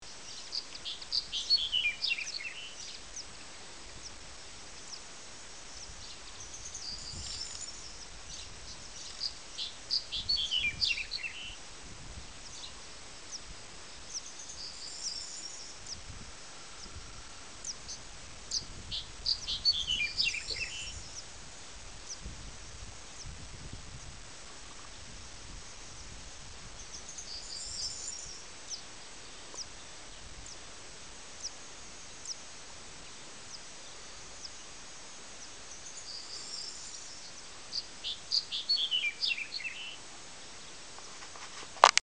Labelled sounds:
Black-headed Bunting (Emberiza melanocephala)
- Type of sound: song
- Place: Akoursos, Baf, Cyprus
- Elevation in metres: 650
- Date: 2015-06-14 10:00
- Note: singing very late in season, possibly holding territory with nest nearby